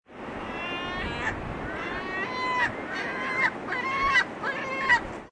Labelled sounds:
Yellow-legged Gull (Larus michahellis)
- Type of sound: call
- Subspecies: atlantis
- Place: Montaña Clara, Lanzarote, Las Palmas, Canary Islands, Spain
- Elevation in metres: 200
- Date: 2020-02-10 04:00